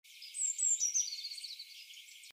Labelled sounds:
Eurasian Blue Tit (Cyanistes caeruleus)
- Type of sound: song
- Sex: male
- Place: charca de las doblas, sanlúcar la mayor, sevilla, andalucía, Spain
- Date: 2015-12-08
- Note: El hábitat consiste en una charca rodeada de un gran cinturón de tarajes y bosque de ribera. La zona sufrió un vertido minero hace años y se restauró ecológicamente